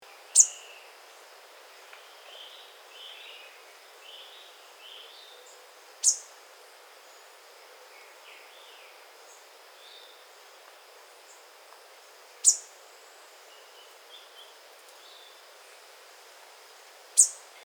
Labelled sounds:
Chestnut-capped Warbler (Basileuterus delattrii)
- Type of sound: call
- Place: Volcan Lakes, Chiriqui Province, Panama
- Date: 2009-03-22 14:10